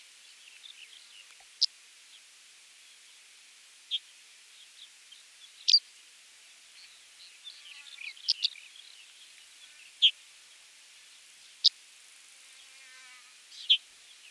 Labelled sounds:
Red-headed Bunting (Emberiza bruniceps)
- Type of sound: call